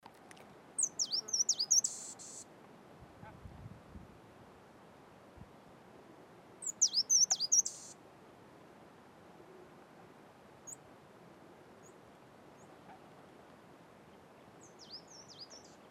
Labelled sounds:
Fairy Flycatcher (Stenostira scita)
- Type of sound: song
- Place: Aberdeen Plain, Western District, Eastern Cape, South Africa
- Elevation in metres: 480
- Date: 2017-09-24 10:30
- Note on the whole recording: A single bird seen singing while foraging in Acacia Karoo trees in the southern Karoo in early Spring